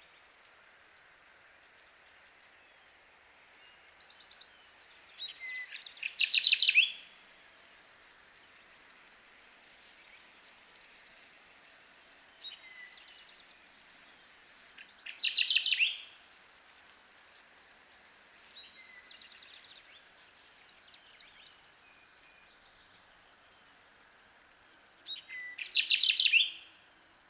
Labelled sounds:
Kirtland's Warbler (Setophaga kirtlandii)
- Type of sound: song